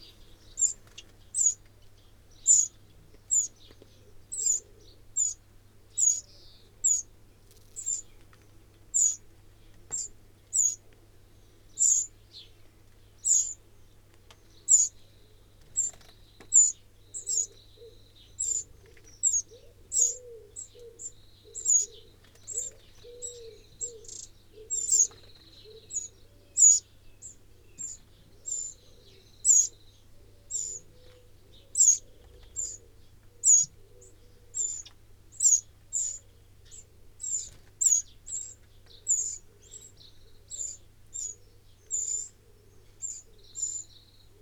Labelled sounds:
Eurasian Wren (Troglodytes troglodytes)
- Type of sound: begging call, call
- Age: juvenile
- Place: Ryedale District (near Helperthorpe), North Yorkshire, England, United Kingdom
- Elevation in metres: 80
- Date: 2014-07-20 08:22
- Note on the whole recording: Wren fledgling calls ... just left nest ... not filtered ... parabolic ... adult present